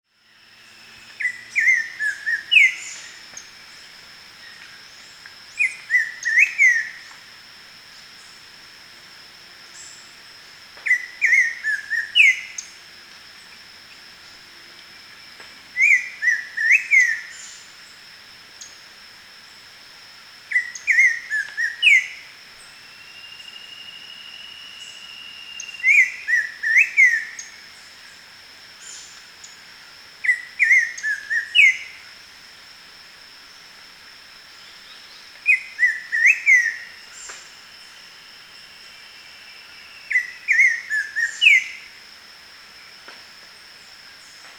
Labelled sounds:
Black-throated Grosbeak (Saltator fuliginosus)
- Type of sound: song
- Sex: male
- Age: adult
- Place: RPPN Serra Bonita, Camacan, Bahia., Brazil
- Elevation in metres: 850
- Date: 2017-05-10 09:30